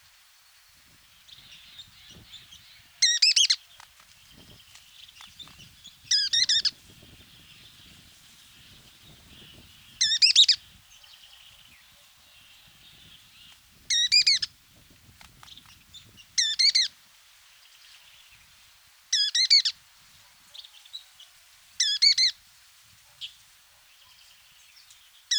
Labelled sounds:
Mouse-colored Tyrannulet (Phaeomyias murina)
- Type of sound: song